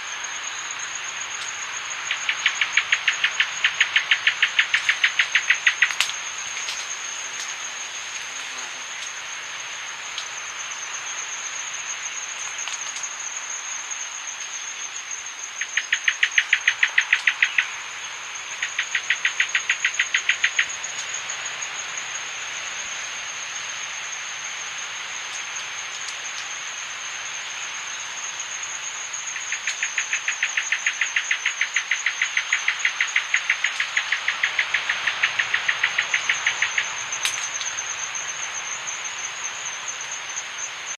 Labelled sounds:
Serra Antwren (Formicivora serrana)
- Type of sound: song